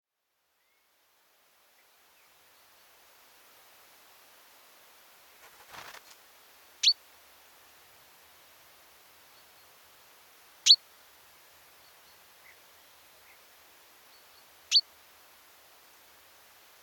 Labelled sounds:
Common Chaffinch (Fringilla coelebs)
- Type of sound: call
- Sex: female
- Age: adult
- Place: Valle del Guadiato (near Villaviciosa de Córdoba), Córdoba, Andalucía, Spain
- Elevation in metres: 320
- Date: 2023-12-20
- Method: in the hand